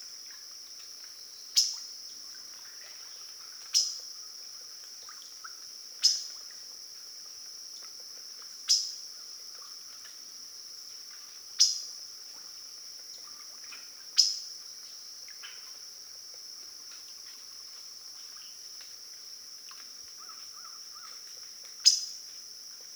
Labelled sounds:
Northern Waterthrush (Parkesia noveboracensis)
- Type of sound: call